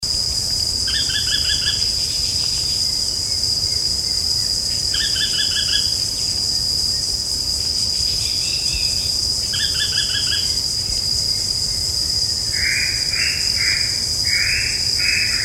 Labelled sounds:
White-eyed Foliage-gleaner (Automolus leucophthalmus)
- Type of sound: song
- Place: Misiones: Macuco Trail, PN Cataratas del Iguazú, Argentina
- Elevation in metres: 188
- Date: 2019-01-19 06:29